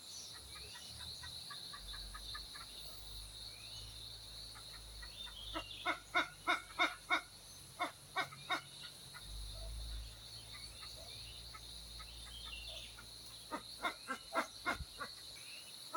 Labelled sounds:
Boat-billed Heron (Cochlearius cochlearius)
- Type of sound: song